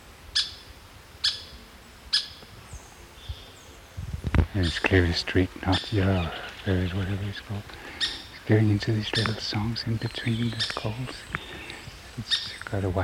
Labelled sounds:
Streaked Flycatcher (Myiodynastes maculatus)
- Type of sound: call